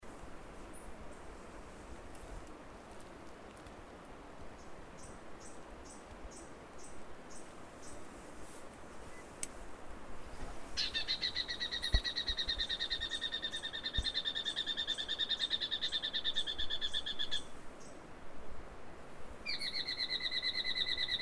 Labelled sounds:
Paramillo Tapaculo (Scytalopus canus)
- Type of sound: song
- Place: Dusky-starfrontlet Reserve. Urrao. Antioquia, Colombia
- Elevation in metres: 3500
- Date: 2015-01-13 06:30